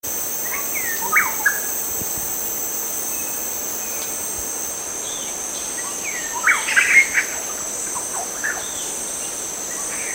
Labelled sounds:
Black-bellied Wren (Pheugopedius fasciatoventris)
- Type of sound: song
- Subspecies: albigularis
- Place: La Marea, Darien, Panama
- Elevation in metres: 100
- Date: 2009-01-21
- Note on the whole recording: At the edge of thick primary forest